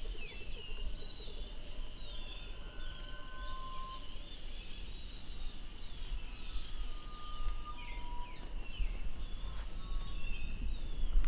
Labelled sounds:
Micronesian Starling (Aplonis opaca)
- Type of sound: call